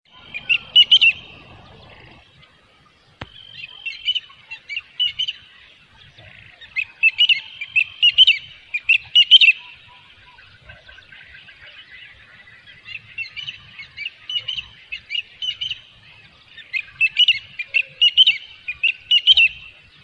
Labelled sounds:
Shelley's Francolin (Scleroptila shelleyi)
- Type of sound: flight call
- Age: adult
- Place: Mandegee farm, oloitoktok, Kenya
- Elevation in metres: 1500
- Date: 2021-01-27 18:53
- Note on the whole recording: two groups responding to each other in open fields